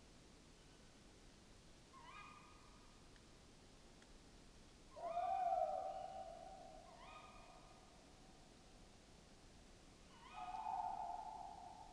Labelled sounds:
Tawny Owl (Strix aluco)
- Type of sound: song